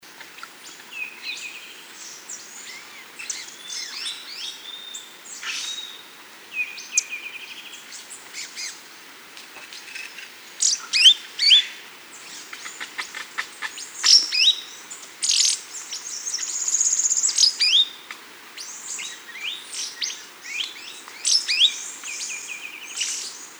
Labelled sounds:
Yellow-green Grosbeak (Caryothraustes canadensis)
- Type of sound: call, song
- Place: Reserva Biológica de Sooretama, ES, Brazil
- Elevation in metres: 60
- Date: 1999-04-27 11:10